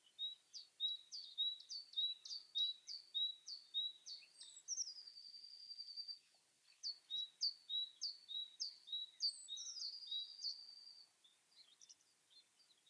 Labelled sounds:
Great Tit (Parus major)
- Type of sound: song